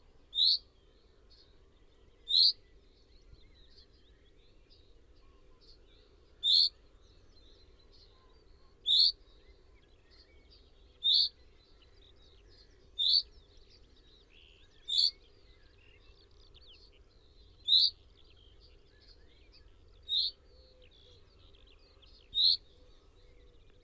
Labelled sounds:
Common Chaffinch (Fringilla coelebs)
- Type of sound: call